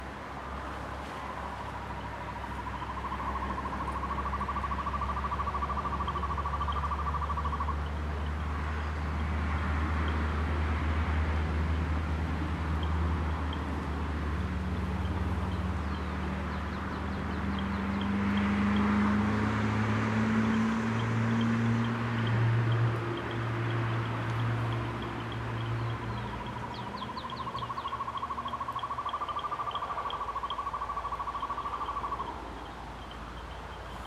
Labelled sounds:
Buff-fronted Owl (Aegolius harrisii)
- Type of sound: song
- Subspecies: harrisii
- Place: Urcuqui, San Miguel de Urcuqui, Imbabura, Ecuador
- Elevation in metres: 2100
- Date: 2018-04-29 21:00